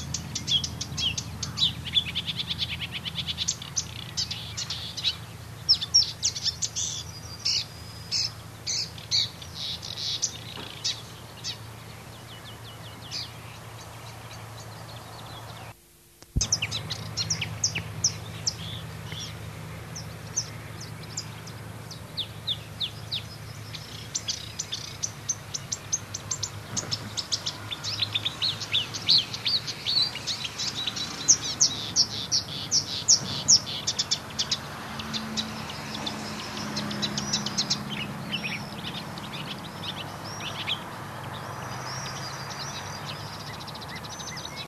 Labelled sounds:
Marsh Warbler (Acrocephalus palustris)
- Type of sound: song